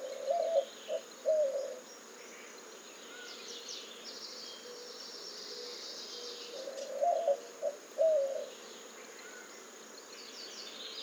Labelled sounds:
White-winged Dove (Zenaida asiatica)
- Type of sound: song